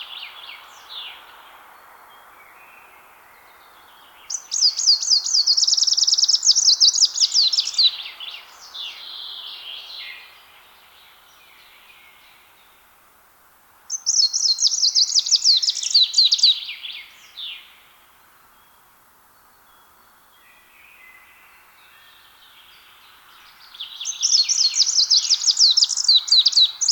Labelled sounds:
Greenish Warbler (Phylloscopus trochiloides)
- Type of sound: song